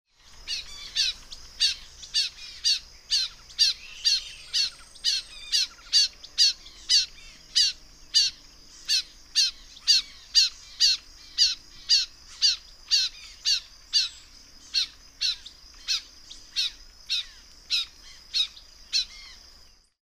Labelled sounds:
Grey Catbird (Dumetella carolinensis)
- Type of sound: call
- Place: Santa Ana, Petén, Guatemala
- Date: 2024-02-21 08:00